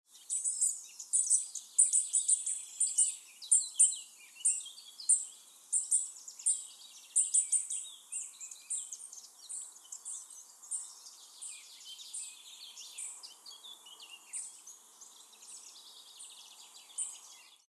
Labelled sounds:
Hawfinch (Coccothraustes coccothraustes)
- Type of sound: call, flight call
- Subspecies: coccothraustes
- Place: Trebišov, Košický kraj, Slovakia
- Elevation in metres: 110
- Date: 2019-04-15 14:00